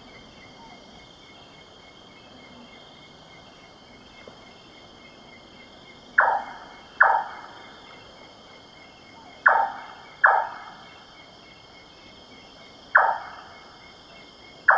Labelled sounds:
Large-tailed Nightjar (Caprimulgus macrurus)
- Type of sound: song